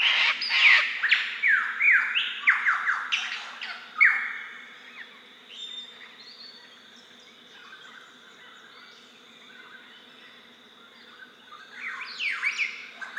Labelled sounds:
Superb Lyrebird (Menura novaehollandiae)
- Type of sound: song